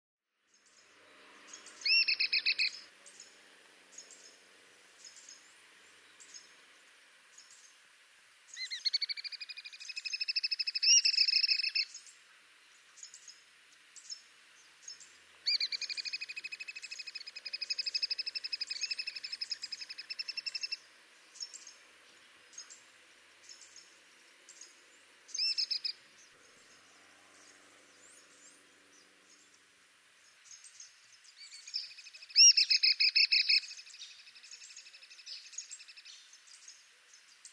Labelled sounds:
Cliff Flycatcher (Hirundinea ferruginea)
- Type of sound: call
- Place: Florencia road, Caquetá, Colombia
- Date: 2021-11-17 09:30